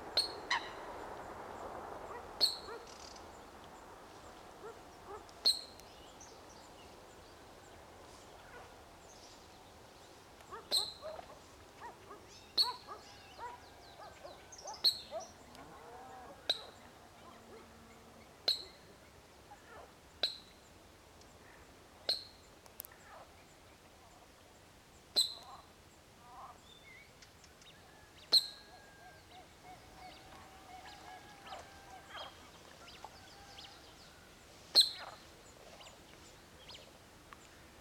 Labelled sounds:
Eurasian Coot (Fulica atra)
- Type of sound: alarm call